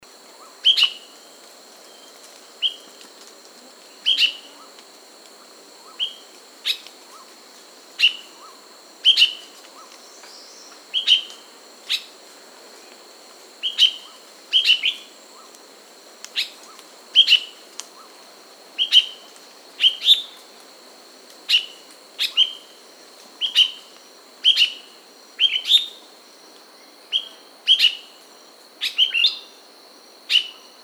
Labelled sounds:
Ashy Bulbul (Hemixos flavala)
- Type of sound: call
- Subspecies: remotus
- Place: east of Ho Tuyen Lam Lake, Dalat Plateau, Lam Ha District, Lâm Đồng, Vietnam
- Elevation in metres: 1500
- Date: 2014-03-04 16:21